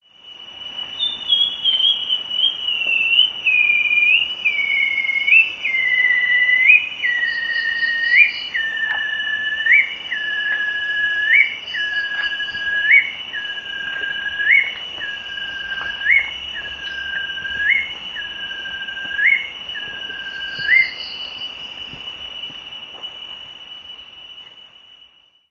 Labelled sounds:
Banded Kingfisher (Lacedo pulchella)
- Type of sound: song
- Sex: female
- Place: Trial A, Ban Bang Thieo, Khao Nor Chuchi, Krabi, Thailand
- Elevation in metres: 320
- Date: 2008-12-27 07:00